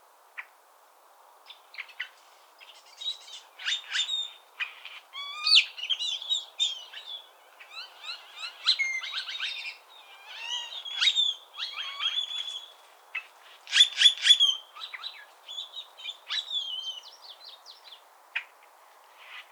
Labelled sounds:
Great-tailed Grackle (Quiscalus mexicanus)